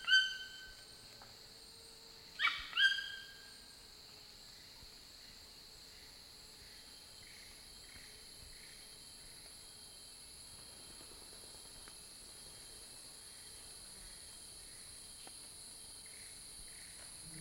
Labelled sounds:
White-throated Toucan (Ramphastos tucanus)